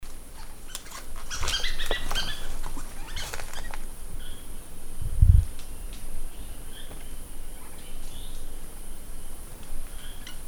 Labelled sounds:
Guadalcanal Honeyeater (Guadalcanaria inexpectata)
- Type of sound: call, interaction sev birds
- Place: Chupukama Ridge Guadalcanal 1470m, Solomon Islands
- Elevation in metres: 1430
- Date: 2015-09-17 15:46